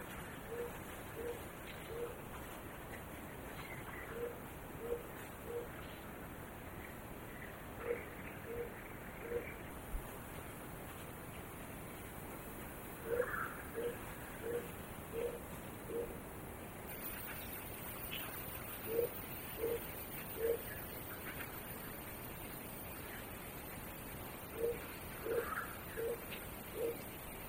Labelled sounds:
Bare-headed Laughingthrush (Melanocichla calva)
- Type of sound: call
- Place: Mount Kinabalu, Mempening Trail, Sabah, Borneo, Malaysia
- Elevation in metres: 1700
- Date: 2015-04-10 10:00